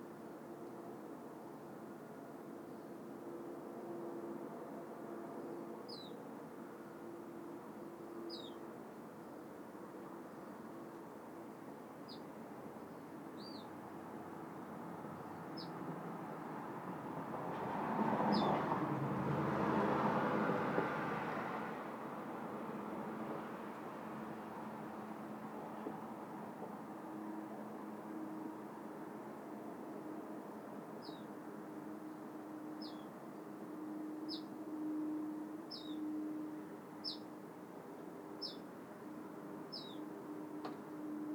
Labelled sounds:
Black Phoebe (Sayornis nigricans)